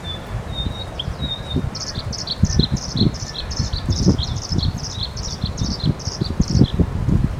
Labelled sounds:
Bluethroat (Luscinia svecica)
- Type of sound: song
- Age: adult
- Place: Osterholz (near Ritterhude), Lower Saxony, Germany
- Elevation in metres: -1
- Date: 2021-03-29 08:00